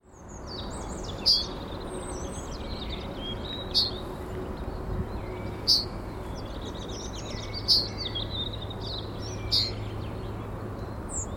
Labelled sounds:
Yellowhammer (Emberiza citrinella)
- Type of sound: call
- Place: Berlin, Berlin, Germany
- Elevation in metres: 70
- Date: 2008-04-30 00:00